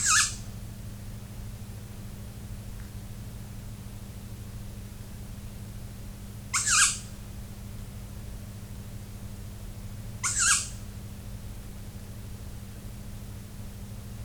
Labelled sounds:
Tawny Owl (Strix aluco)
- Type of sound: begging call